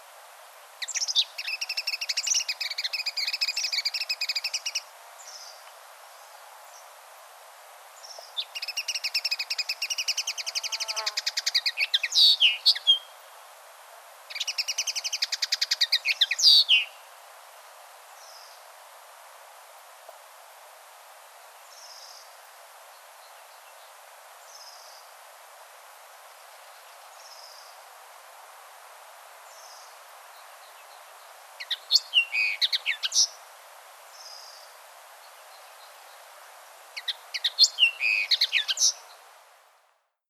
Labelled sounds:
Common Linnet (Linaria cannabina)
- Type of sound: song
- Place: Cala Boquer, Pollença, Illes Balears, Illes Balears, Spain
- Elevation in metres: 60
- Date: 2017-03-07 17:00